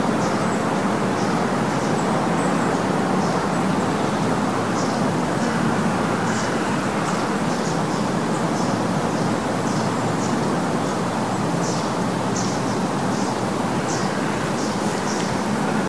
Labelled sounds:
Long-tailed Tit (Aegithalos caudatus)